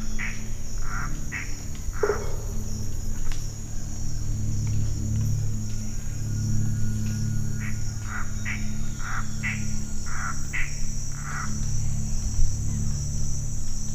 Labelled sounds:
Grey Antbird (Cercomacra cinerascens)
- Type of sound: song